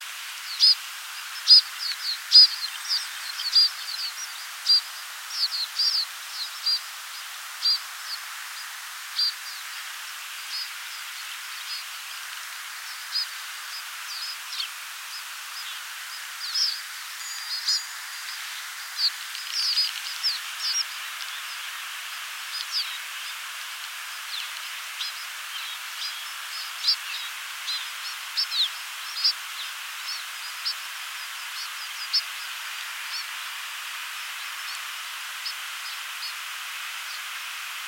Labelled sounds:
White-winged Snowfinch (Montifringilla nivalis)
- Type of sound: call
- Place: Gemeinde Sölden (near Sölden), Imst, Tirol, Austria
- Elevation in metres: 2600
- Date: 2017-07-08 10:00